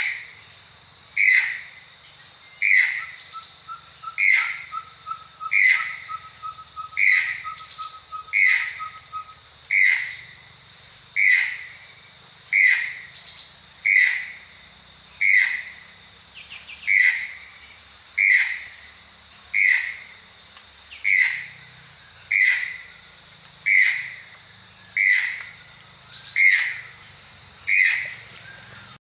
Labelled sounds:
Channel-billed Toucan (Ramphastos vitellinus)
- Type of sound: call